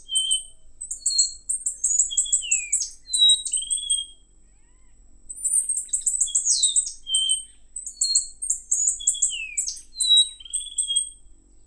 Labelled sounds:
White-striped Warbler (Myiothlypis leucophrys)
- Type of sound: song